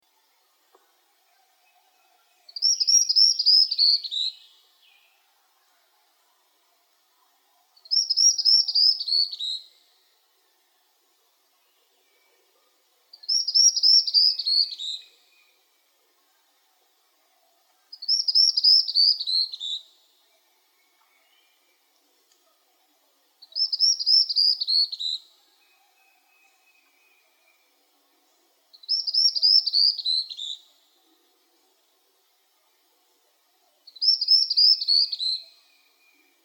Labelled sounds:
Squamate Antbird (Myrmoderus squamosus)
- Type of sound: song
- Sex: male
- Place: Paranapiacaba, Santo André, São Paulo State, Brazil
- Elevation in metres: 850
- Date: 2018-06-23 09:00